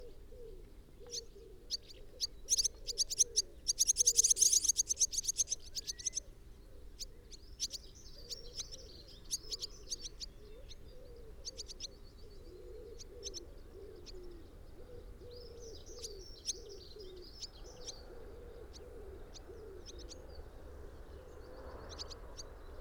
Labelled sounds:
Barn Swallow (Hirundo rustica)
- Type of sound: call
- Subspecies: rustica
- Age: adult, juvenile
- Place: Great Britain (near Helperthorpe), North Yorkshire, England, United Kingdom
- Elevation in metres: 80
- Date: 2020-07-24 07:48
- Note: Swallow call ... dpa 4060s in parabolic to MixPre3 ... not edited ... background noise